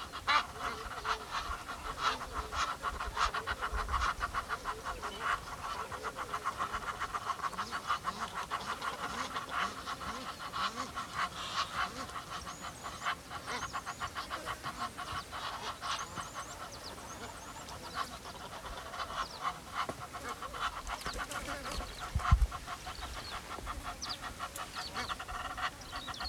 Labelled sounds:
Egyptian Goose (Alopochen aegyptiaca)
- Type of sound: call